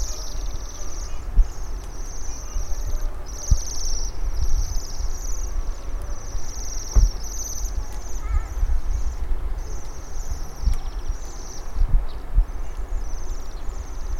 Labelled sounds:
Bohemian Waxwing (Bombycilla garrulus)